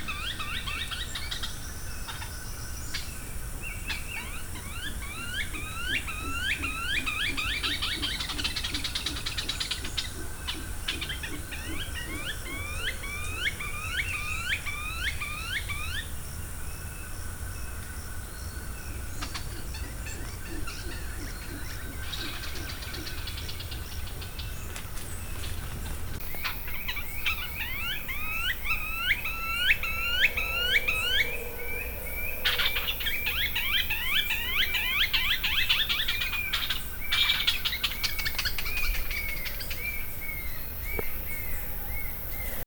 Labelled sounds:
Northern Barred Woodcreeper (Dendrocolaptes sanctithomae)
- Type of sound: song